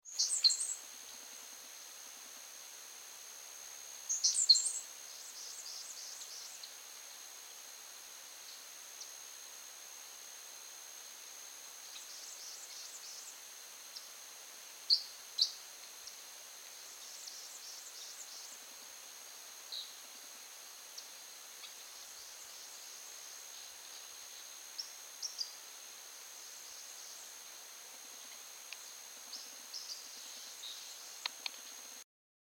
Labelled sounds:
Sooty Grassquit (Asemospiza fuliginosa)
- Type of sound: song
- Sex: male
- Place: Belo Oriente, Minas Gerais, Brazil
- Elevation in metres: 260
- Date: 2014-04-11 10:00